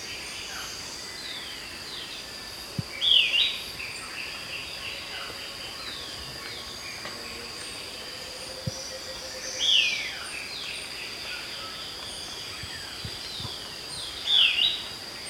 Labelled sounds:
Euler's Flycatcher (Lathrotriccus euleri)
- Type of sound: dawn song